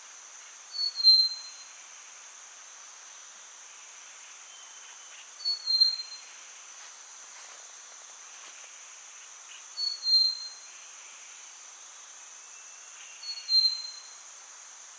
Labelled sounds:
Jameson's Wattle-eye (Platysteira jamesoni)